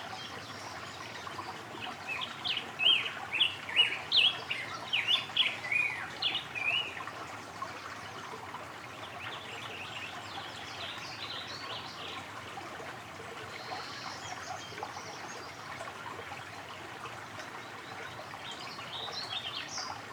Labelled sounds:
Black-headed Grosbeak (Pheucticus melanocephalus)
- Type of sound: song